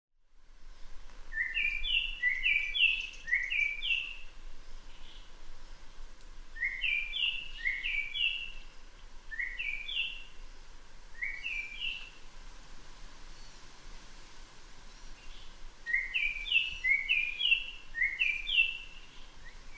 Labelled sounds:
Lesser Vasa Parrot (Coracopsis nigra)
- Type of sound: call
- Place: Bemanevika, Mahajanga, Madagascar
- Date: 2012-10-07 10:00